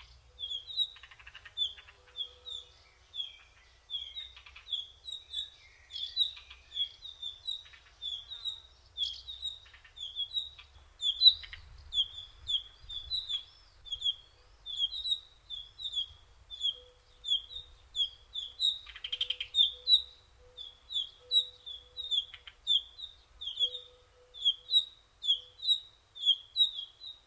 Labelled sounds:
Blue Rock Thrush (Monticola solitarius)
- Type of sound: alarm call